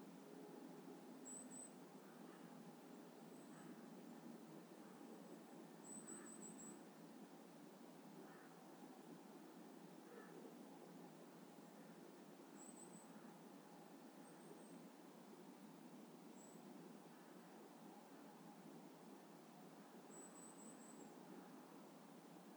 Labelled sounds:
Goldcrest (Regulus regulus)
- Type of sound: call